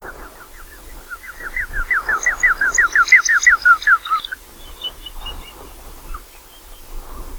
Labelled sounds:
Common Shelduck (Tadorna tadorna)
- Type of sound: call
- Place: Lümanda Parish, Saare maakond, Estonia
- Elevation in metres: 10
- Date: 2012-04-03 07:00